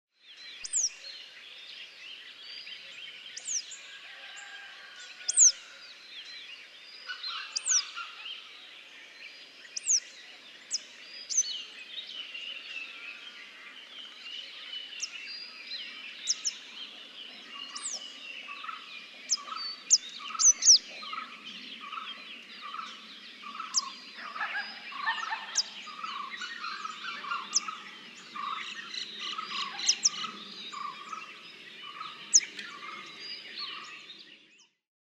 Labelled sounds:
Purple-rumped Sunbird (Leptocoma zeylonica)
- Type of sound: call
- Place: Mysore-Ooty Rooad, The Nilgiris County, Tamil Nadu, India
- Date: 2017-04-19 6:30